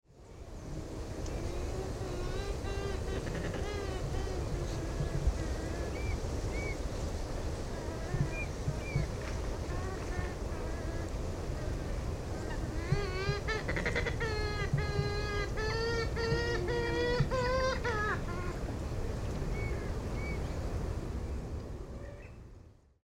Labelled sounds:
Western Swamphen (Porphyrio porphyrio)
- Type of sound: call
- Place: Montsià (near Riumar), Tarragona, Catalunya, Spain
- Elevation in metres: 0
- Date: 2022-01-22 15:00